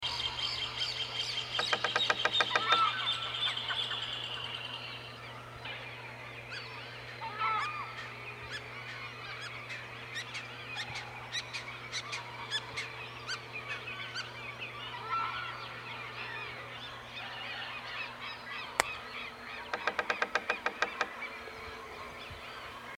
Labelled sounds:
White-fronted Woodpecker (Melanerpes cactorum)
- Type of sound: song
- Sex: female, male
- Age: adult
- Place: Pousada Piuval, Transpantaneira km 12, Poconé, MT, Brazil
- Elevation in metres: 120
- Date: 2020-11-04 08:00